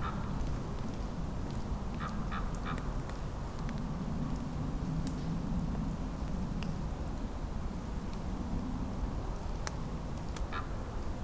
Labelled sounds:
Northern Raven (Corvus corax)